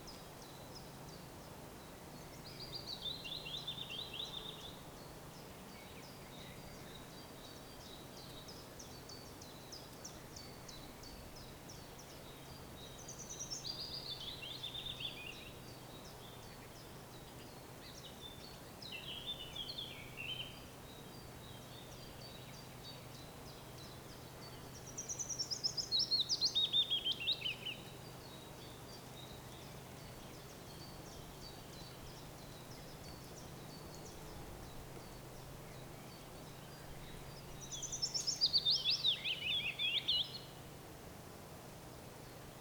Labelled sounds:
Willow Warbler (Phylloscopus trochilus)
- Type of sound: song